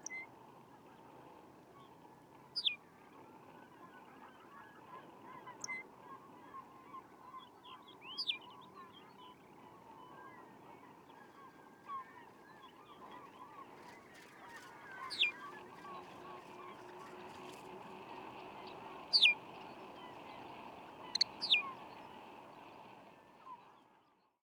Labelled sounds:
Lapland Longspur (Calcarius lapponicus)
- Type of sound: call